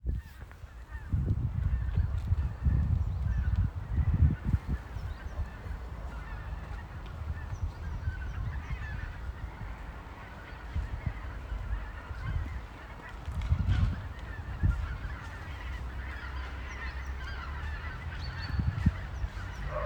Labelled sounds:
Greater White-fronted Goose (Anser albifrons)
- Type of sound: flight call
- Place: Dnipropetrovs'ka city council (near Dnipro), Dnipropetrovs'ka oblast, Ukraine
- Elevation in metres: 80
- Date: 2022-11-12 12:30